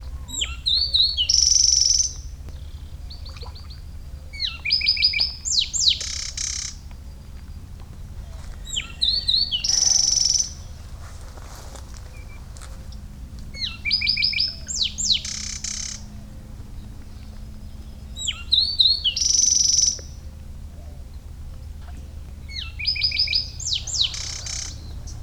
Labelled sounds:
Zapata Wren (Ferminia cerverai)
- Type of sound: song
- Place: La Turba, Zapata, Matanzas, Cuba
- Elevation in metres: 10
- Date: 2018-03-04 07:30